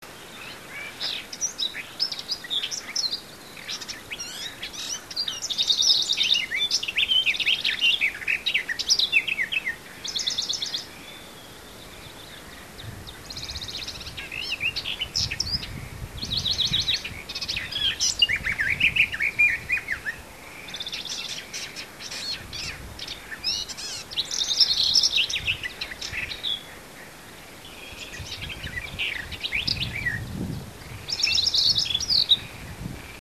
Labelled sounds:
Garden Warbler (Sylvia borin)
- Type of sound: song
- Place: Sezelhe, Montalegre, Vila Real, Portugal
- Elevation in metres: 1000
- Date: 2015-05-30 11:30